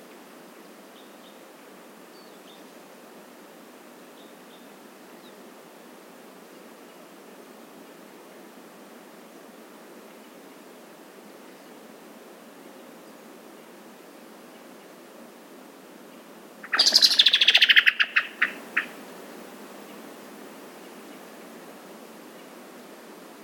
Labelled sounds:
Common Blackbird (Turdus merula)
- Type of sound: alarm call